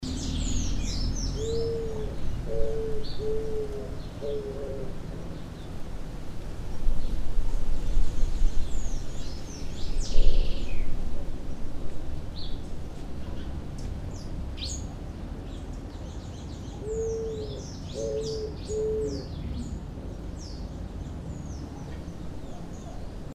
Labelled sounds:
Eared Dove (Zenaida auriculata)
- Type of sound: song
- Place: Salta: Capital, Salta: Ciudad del Milagro, Argentina
- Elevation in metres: 1230
- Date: 2015-11-20 06:23